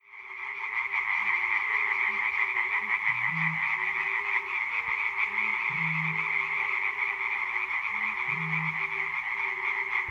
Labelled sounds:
Eurasian Bittern (Botaurus stellaris)
- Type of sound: song
- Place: Gmina Wyry (near Wyry), Powiat mikołowski, Śląskie, Poland
- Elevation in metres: 260
- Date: 2020-05-27 23:50
- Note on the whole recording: Small pond at the edge of the forest, ZOOM H1n